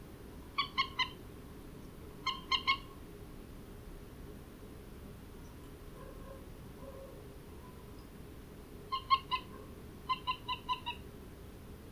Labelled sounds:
Common Moorhen (Gallinula chloropus)
- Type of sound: nocturnal flight call
- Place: Gurranabraher, Cork City, County Cork, Ireland
- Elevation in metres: 70
- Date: 2020-04-02 01:20
- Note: Flyover Common Moorhen recorded over my garden. Recording amplified using Audacity and noise reduction applied